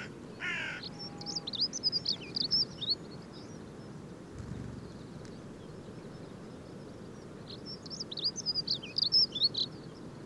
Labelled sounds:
Dunnock (Prunella modularis)
- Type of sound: song